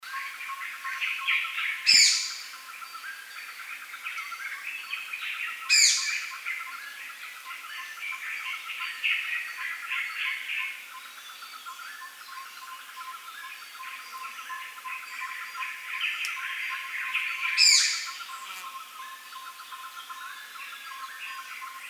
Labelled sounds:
Grey-throated Barbet (Gymnobucco bonapartei)
- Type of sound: call
- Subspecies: cinereiceps
- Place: Eastern part of road into Kakamega Forest, Kenya
- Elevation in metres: 1600
- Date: 2018-11-21 15:17